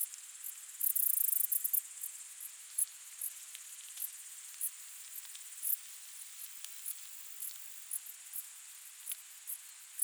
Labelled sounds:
Dark Bush-cricket (Pholidoptera griseoaptera)
- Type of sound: rivalry song
- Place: Arrondissement de Gap (near Orcières), Hautes-Alpes, Provence-Alpes-Côte d'Azur, France
- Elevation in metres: 1600
- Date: 2021-08-13 19:00